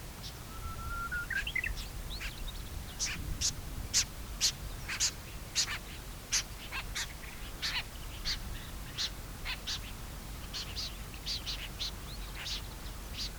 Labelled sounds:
Japanese Quail (Coturnix japonica)
- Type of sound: song